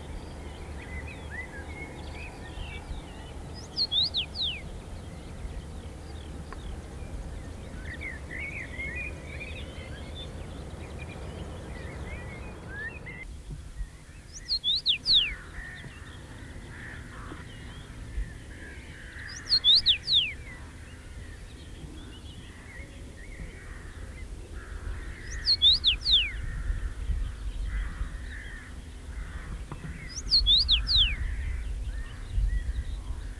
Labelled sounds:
Common Rosefinch (Carpodacus erythrinus)
- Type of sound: song